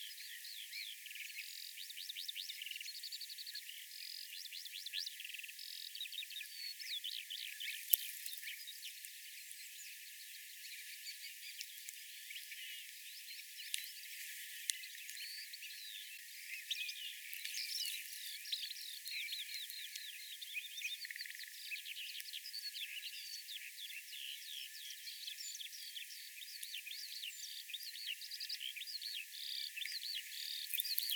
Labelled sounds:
Eurasian Skylark (Alauda arvensis)
- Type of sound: song